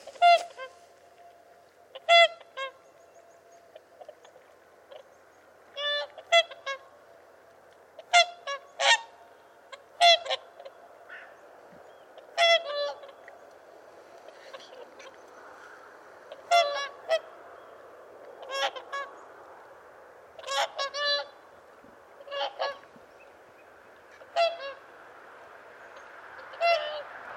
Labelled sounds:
Whooper Swan (Cygnus cygnus)
- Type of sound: call
- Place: Kobbevågen NR, Tromsø, Troms, Norway
- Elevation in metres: 0
- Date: 2014-08-30 09:30
- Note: H6 Telinga stereo in small parabola. Birds sitting on the shore line resting, 37 in total